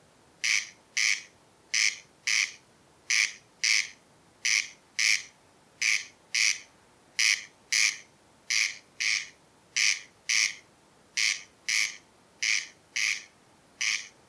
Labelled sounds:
Corn Crake (Crex crex)
- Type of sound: song